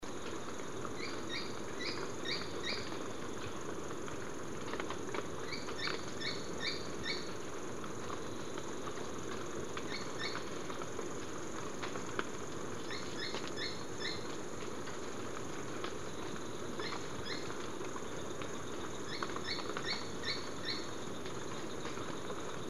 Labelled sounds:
Buff-throated Tody-Tyrant (Hemitriccus rufigularis)
- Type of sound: call
- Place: Napo: km 11.6 Narupa-Loreto road, Ecuador
- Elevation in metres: 1300
- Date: 1990-09-02